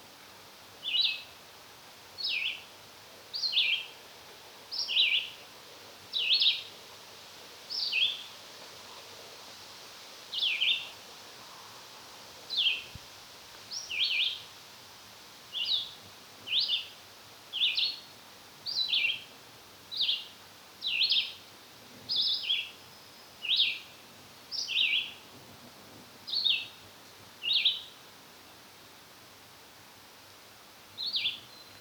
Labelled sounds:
Red-eyed Vireo (Vireo olivaceus)
- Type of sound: song